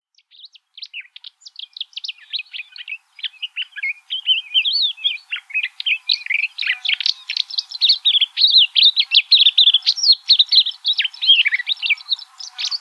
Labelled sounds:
Orange River White-eye (Zosterops pallidus)
- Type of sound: song, fly
- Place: JB Marks Local Municipality (near Quest Mine), Southern DC, North West, South Africa
- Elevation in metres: 1400
- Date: 2021-10-14 16:00